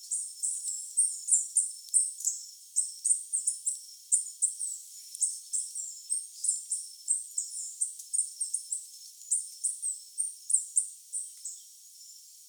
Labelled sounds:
Vervain Hummingbird (Mellisuga minima)
- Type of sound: song
- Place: Ecclesdown Road, Portland Parish, Jamaica
- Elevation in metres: 140
- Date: 2018-07-13 07:30